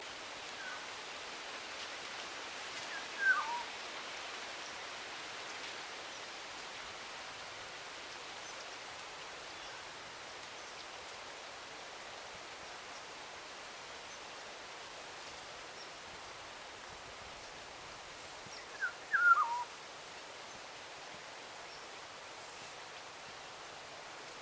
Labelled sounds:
Timor Oriole (Oriolus melanotis)
- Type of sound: song
- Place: Otan, Semau Island, Indonesia
- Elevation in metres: 50
- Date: 2012-08-12 07:00